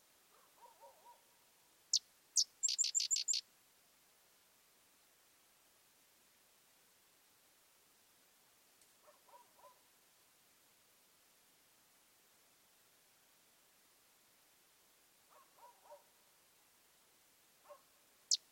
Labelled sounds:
Sedge Wren (Cistothorus stellaris)
- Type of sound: song